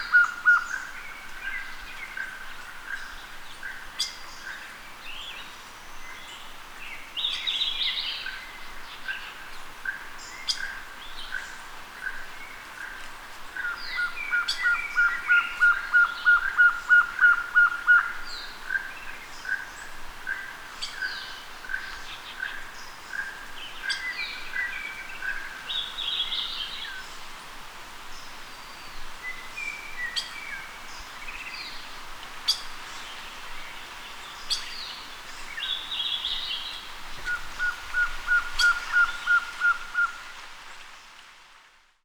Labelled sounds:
Gartered Trogon (Trogon caligatus)
- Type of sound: song